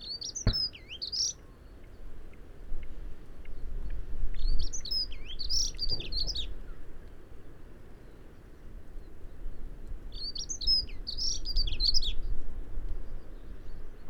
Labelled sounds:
Dunnock (Prunella modularis)
- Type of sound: song